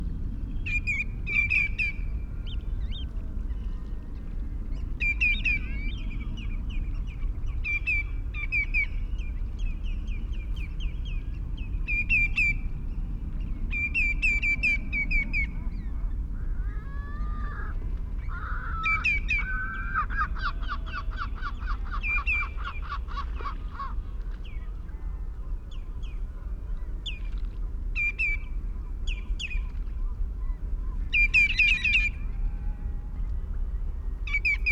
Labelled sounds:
Common Greenshank (Tringa nebularia)
- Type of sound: call
- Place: Suffolk Coastal District (near Gedgrave), Suffolk, England, United Kingdom
- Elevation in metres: 0
- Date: 2004-08-04 20:20
- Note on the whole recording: Greenshank call ... RSPB Havergate Island ... Belpers Lagoon ... not filtered ... parabolic ... pair calling ... background noise